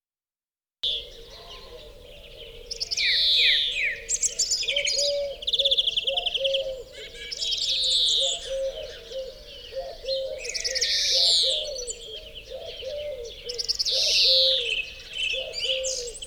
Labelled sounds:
European Greenfinch (Chloris chloris)
- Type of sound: call
- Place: Ryedale District (near Helperthorpe), North Yorkshire, England, United Kingdom
- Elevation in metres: 80
- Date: 2014-04-12 05:45